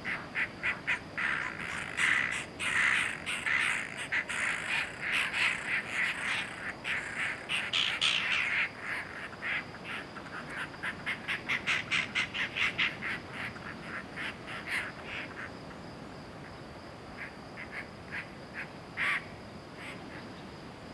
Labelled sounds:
Abyssinian Roller (Coracias abyssinicus)
- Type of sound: display calls